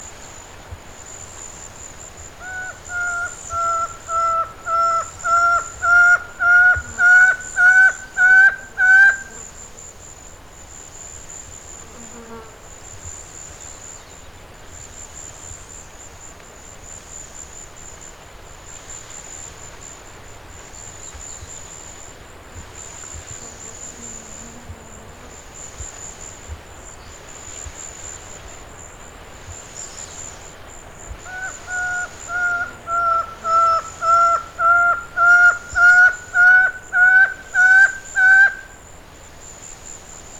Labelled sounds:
Slaty-backed Forest Falcon (Micrastur mirandollei)
- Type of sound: song
- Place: La Selva CR, Heredia, Costa Rica
- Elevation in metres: 0
- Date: 1992-12-25
- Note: ID certainty 100%. (Archiv. tape 33 side A track 12 seq. A)